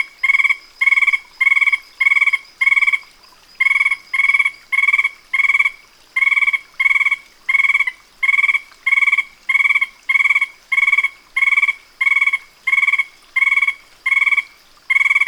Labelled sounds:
Tatama Tapaculo (Scytalopus alvarezlopezi)
- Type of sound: song